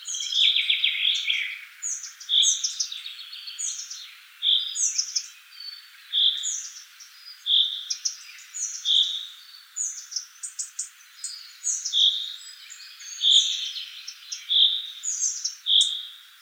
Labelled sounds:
Spotted Flycatcher (Muscicapa striata)